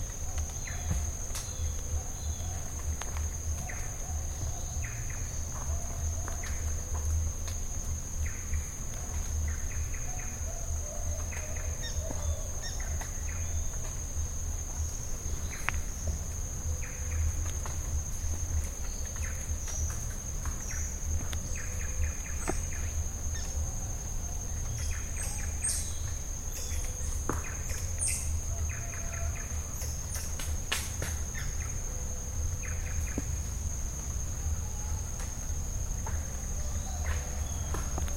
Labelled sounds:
Grey-crowned Flatbill (Tolmomyias poliocephalus)
- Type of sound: song